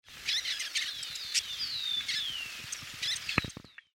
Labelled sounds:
Raimondi's Yellow Finch (Sicalis raimondii)
- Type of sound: flight call
- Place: Lomas de Lachay, Lima, Peru
- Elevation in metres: 360
- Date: 2008-07-04 10:15
- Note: Flight calls from a group of about 15 individuals